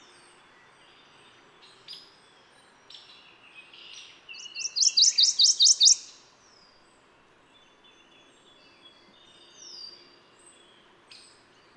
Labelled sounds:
Prothonotary Warbler (Protonotaria citrea)